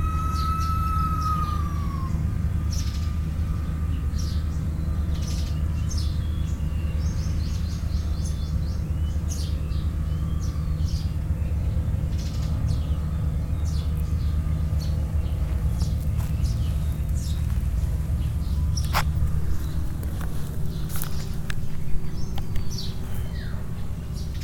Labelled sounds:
Philippine Megapode (Megapodius cumingii)
- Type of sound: song